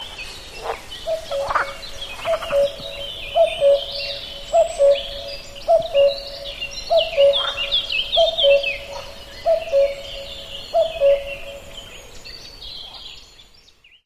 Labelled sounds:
Common Cuckoo (Cuculus canorus)
- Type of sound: song
- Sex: male
- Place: Arrondissement de Châtellerault (near Berthegon), Vienne, Nouvelle-Aquitaine, France
- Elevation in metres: 80
- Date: 2021-04-28 13:30